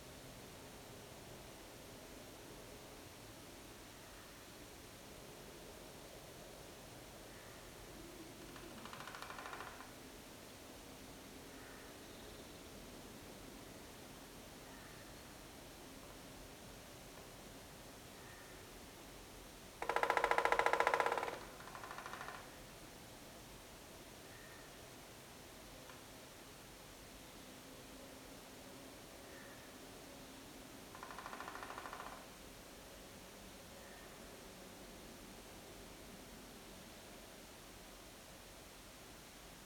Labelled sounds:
Eurasian Three-toed Woodpecker (Picoides tridactylus)
- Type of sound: drumming